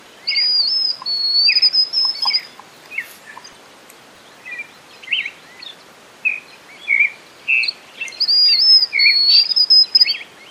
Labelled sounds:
White-naped Xenopsaris (Xenopsaris albinucha)
- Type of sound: song
- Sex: male
- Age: adult
- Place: Parque Estadual do Esphinillo Barra do Quaraí, Brazil
- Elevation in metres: 70
- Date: 2021-11-03 8:41